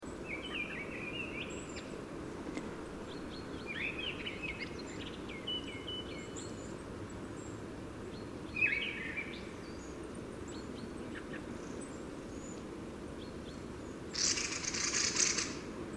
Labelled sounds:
Mistle Thrush (Turdus viscivorus)
- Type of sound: call, song
- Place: Saint-Martin-d'Uriage, Isère, Auvergne-Rhône-Alpes, France
- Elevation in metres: 1100
- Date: 2020-01-03 10:00